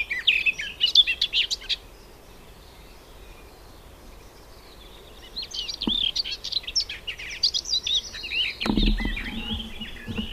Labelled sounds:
Garden Warbler (Sylvia borin)
- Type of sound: song